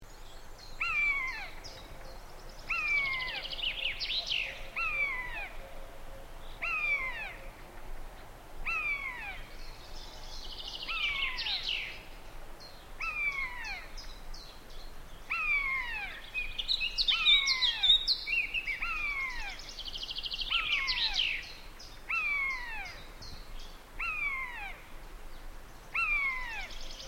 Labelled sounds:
Common Buzzard (Buteo buteo)
- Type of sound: call
- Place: Horni Lipka, Kralicky Sneznik Mts., Eastern Bohemia, Czech Republic
- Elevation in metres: 600
- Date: 2008-06-14 19:36